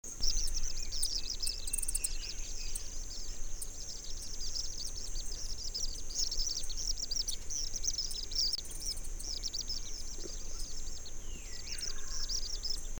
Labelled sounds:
Grey-rumped Swift (Chaetura cinereiventris)
- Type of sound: flight call
- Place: Guajará-Mirim, RO. c.20 km SE of Pakaas Palafitas Lodge, Brazil
- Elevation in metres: 130
- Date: 2003-03-30 09:11
- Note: terra firme forest - flock of c.10 birds flying in tight formation - IDed by comparison with XC108100